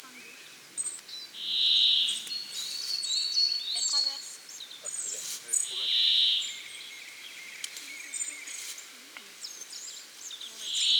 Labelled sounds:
Dark-sided Flycatcher (Muscicapa sibirica)
- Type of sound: call
- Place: Murino, Slyudyansky District, Irkutskaya oblast', Russian Federation
- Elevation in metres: 460
- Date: 2019-06-19 14:00